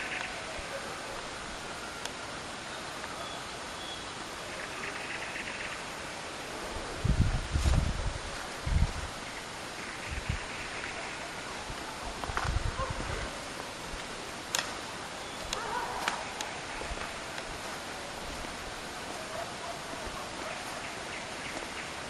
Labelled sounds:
Thrush Nightingale (Luscinia luscinia)
- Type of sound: song